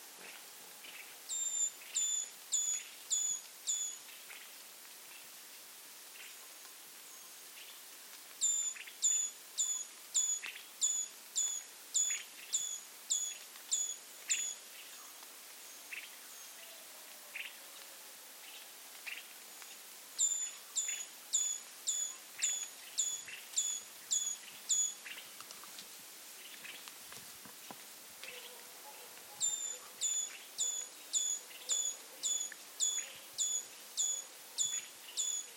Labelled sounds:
Violet-crowned Hummingbird (Leucolia violiceps)
- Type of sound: song
- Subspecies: ellioti
- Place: El Pedregal Nature Lodge, Álamos, Sonora, Mexico
- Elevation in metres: 420
- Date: 2013-12-13 6:45
- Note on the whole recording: One of several males singing in what seemed like an exploded lek around the lodge area, pre-dawn